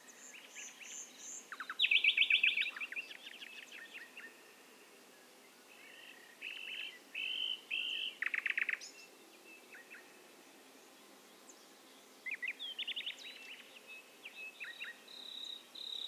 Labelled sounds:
Common Nightingale (Luscinia megarhynchos)
- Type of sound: song